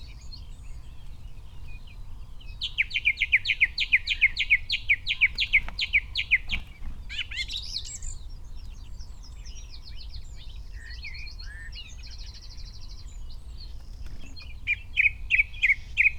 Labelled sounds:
Song Thrush (Turdus philomelos)
- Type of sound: song